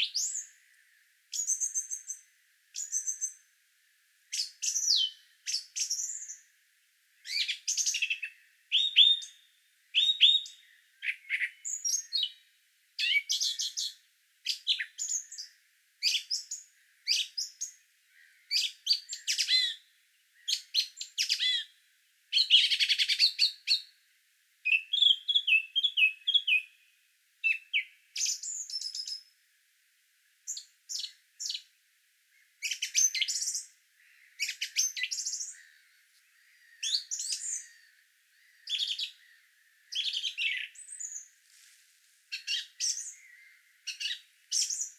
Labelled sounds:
Song Thrush (Turdus philomelos)
- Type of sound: song